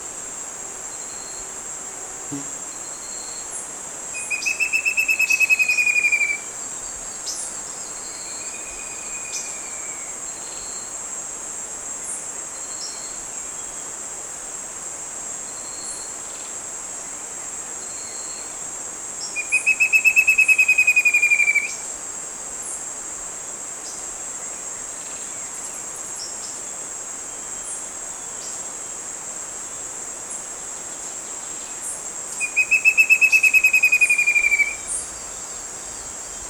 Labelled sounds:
Spot-crowned Antvireo (Dysithamnus puncticeps)
- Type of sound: song